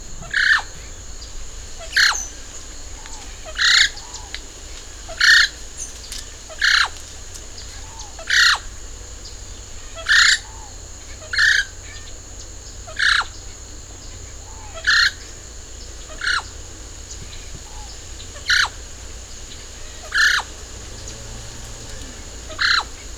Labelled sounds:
White-throated Magpie-Jay (Calocitta formosa)
- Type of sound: call
- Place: Mapastepec, Chiapas, Mexico
- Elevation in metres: 20
- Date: 2018-12-20 11:30